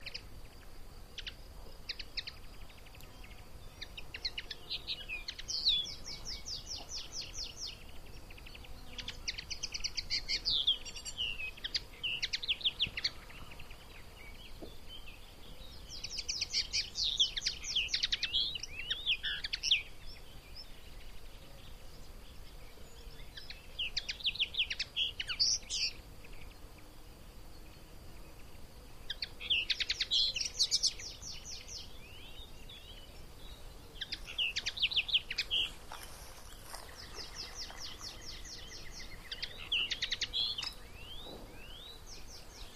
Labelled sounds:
Common Linnet (Linaria cannabina)
- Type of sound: song
- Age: adult
- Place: Arrondissement de Châtellerault (near Berthegon), Vienne, Nouvelle-Aquitaine, France
- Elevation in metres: 80
- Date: 2021-04-28 11:30